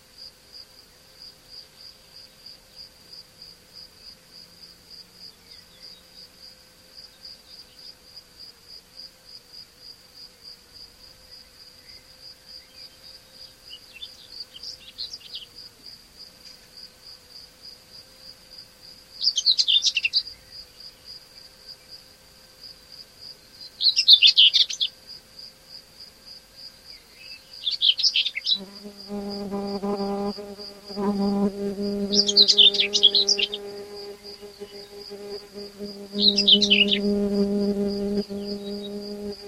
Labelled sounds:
Common Whitethroat (Curruca communis)
- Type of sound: song